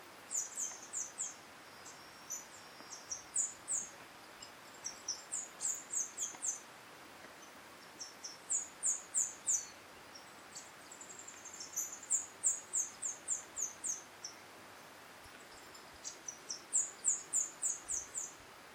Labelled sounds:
Saffron-billed Sparrow (Arremon flavirostris)
- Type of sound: song
- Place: Santa Rita do Novo Destino, Goiás, Chácara Jayrson, Brazil
- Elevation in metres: 500
- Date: 2022-06-04 9:20